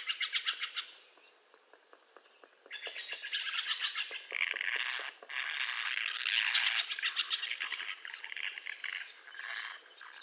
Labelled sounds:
Steller's Jay (Cyanocitta stelleri)
- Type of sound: call